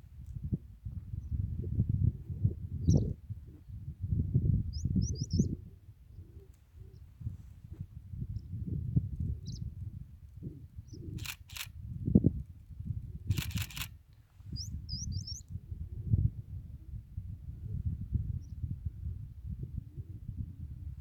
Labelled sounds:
Horned Lark (Eremophila alpestris)